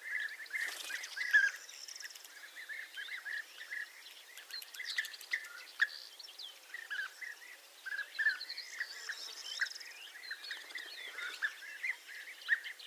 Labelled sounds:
European Bee-eater (Merops apiaster)